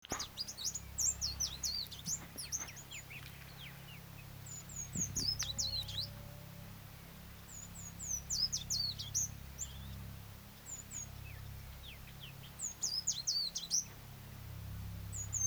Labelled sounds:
Fairy Flycatcher (Stenostira scita)
- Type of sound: call
- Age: adult
- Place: Zeekoegat mountain slope, Free State, South Africa
- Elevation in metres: 1600
- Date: 2022-04-26 08:00